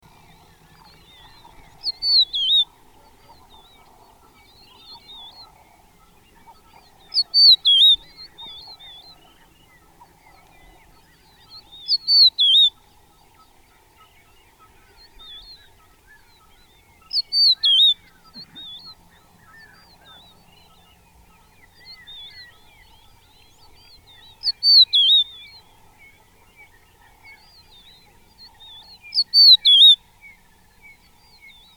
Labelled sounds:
Rufous-naped Lark (Mirafra africana)
- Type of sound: song
- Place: Barotse Floodplain, Mongu, Western Province, Zambia
- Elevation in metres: 1000
- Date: 2022-10-13 09:30